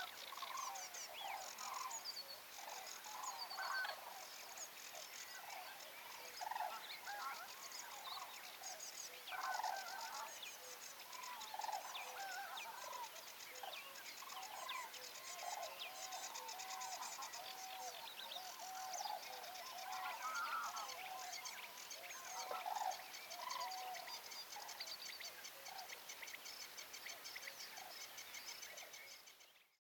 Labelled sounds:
Common Crane (Grus grus)